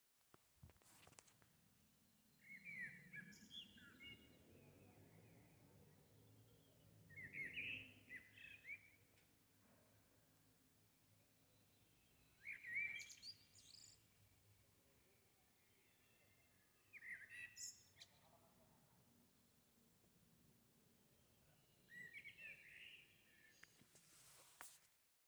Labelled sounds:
Common Blackbird (Turdus merula)
- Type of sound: song
- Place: Cossato, Provincia di Biella, Piemonte, Italy
- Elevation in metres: 260
- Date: 2023-04-17 13:30